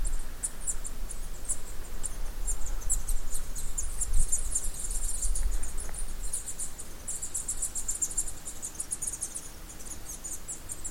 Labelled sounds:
Pardusco (Nephelornis oneilli)
- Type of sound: call
- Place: Ridge beyond Bosque Unchog, Huanuco, Huánuco Region, Peru
- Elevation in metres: 3900
- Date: 2013-06-24 11:30
- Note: in elfin forest